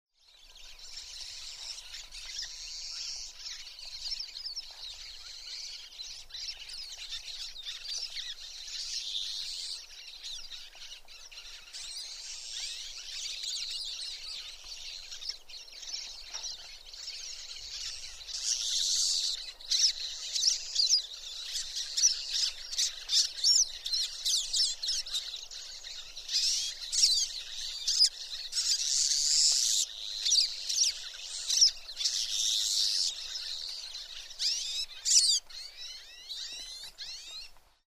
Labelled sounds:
Pine Siskin (Spinus pinus)
- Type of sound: call
- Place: Chiabal, Huehuetenango, Guatemala
- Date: 2024-02-16 09:00